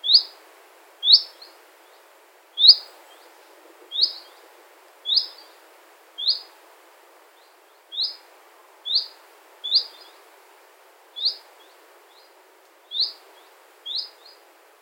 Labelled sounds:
Common Chiffchaff (Phylloscopus collybita)
- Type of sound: call